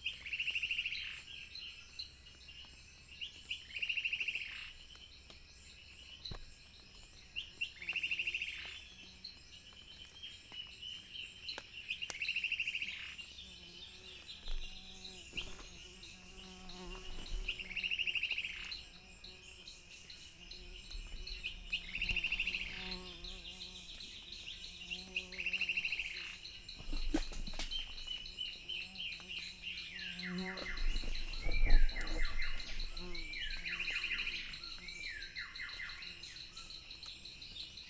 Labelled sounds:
Brown-rumped Foliage-gleaner (Automolus melanopezus)
- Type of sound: song